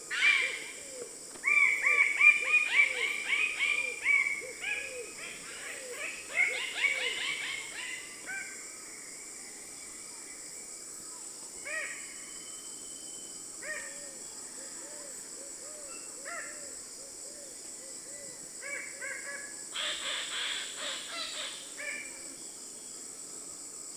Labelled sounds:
Red Bird-of-paradise (Paradisaea rubra)
- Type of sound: call